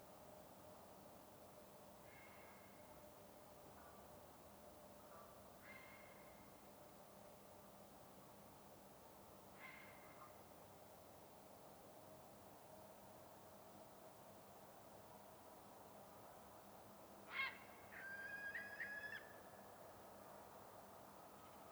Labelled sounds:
Grey Heron (Ardea cinerea)
- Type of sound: flight call
- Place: Thetford, Norfolk, United Kingdom
- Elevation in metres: 10
- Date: 2017-04-04 01:00
- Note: Grey Heron calling in nocturnal flight, steadily approaching the microphone. Final call in sequence (17s) seems to startle the local Barn Owl!